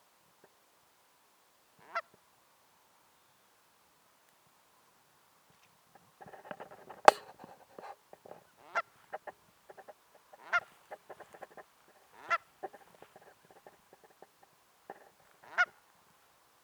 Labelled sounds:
Barnacle Goose (Branta leucopsis)